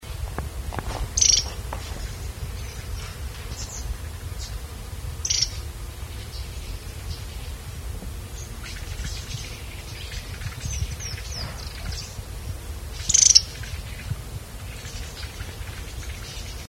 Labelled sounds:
Stripe-crowned Spinetail (Cranioleuca pyrrhophia)
- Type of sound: call
- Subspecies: pyrrhophia
- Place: Tucumán: Quilmes road, Argentina
- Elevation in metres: 1770
- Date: 2007-04-25 12:30
- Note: Tape ref. B 476-484